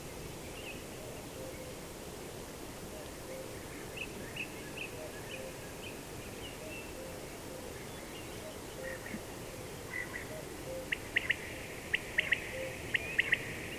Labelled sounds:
Common Quail (Coturnix coturnix)
- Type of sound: song